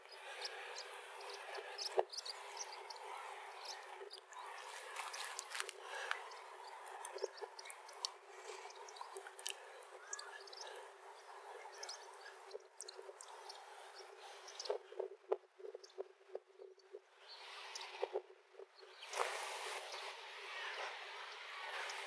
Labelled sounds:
Meadow Pipit (Anthus pratensis)
- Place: Bobingen / Schwettinger -in Bayern, Germany
- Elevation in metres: 516
- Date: 2018-10-08
- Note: in a smaller forest... [and way back home ...on farmlands] -- by walk of me {moved with my rollator} ... now-time/day: Monday 08.10.2018--??O'clock.MEZ place: (( KUSApoleWOIDmitTEbisWertacAue-Pole-S-25 )) . here:... now at farmlands .. on my way back home. ... [month10!!-year2018-walks-µ] .... all birds of this 08.Octob.18 walking tour see here . ..... Plus some other walks in this wood area in October 2018..see here